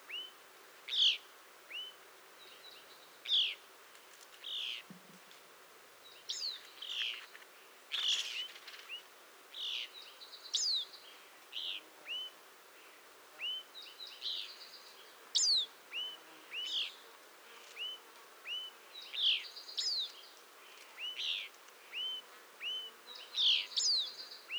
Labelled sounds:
Hooded Grosbeak (Hesperiphona abeillei)